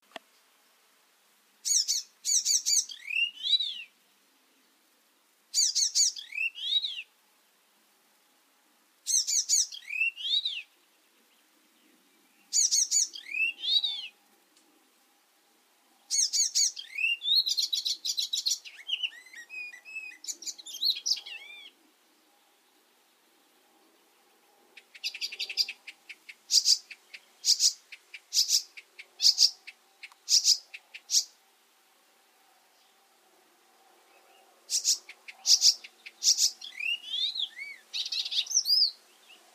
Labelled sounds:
Icterine Warbler (Hippolais icterina)
- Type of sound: song
- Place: Ostholstein (near Ahrensbök), Schleswig-Holstein, Germany
- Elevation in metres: 40
- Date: 2015-06-18 09:54
- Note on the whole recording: Habitat: Fieldpath with trees aside it